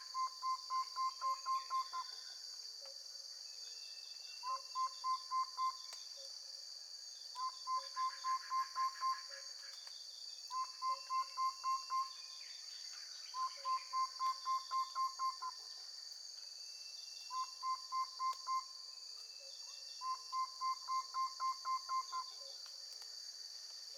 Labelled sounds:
White-spotted Flufftail (Sarothrura pulchra)
- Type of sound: song